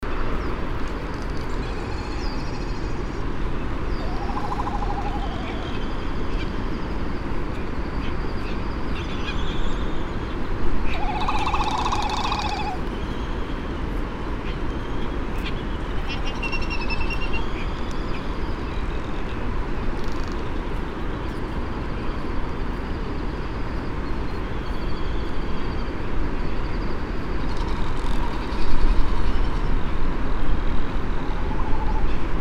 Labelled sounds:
Great Frigatebird (Fregata minor)
- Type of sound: call, flight call
- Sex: female, male
- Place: Sand Island Midway Atoll, United States
- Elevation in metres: 10
- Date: 2012-03-16 14:33
- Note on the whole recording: Great frigate bird soundscape ... parbolic ... very windy ... some windblast